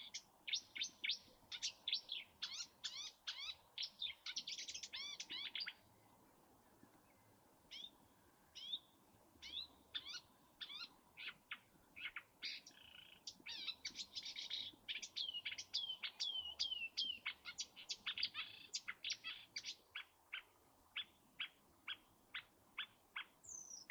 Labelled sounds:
Marsh Warbler (Acrocephalus palustris)
- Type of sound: song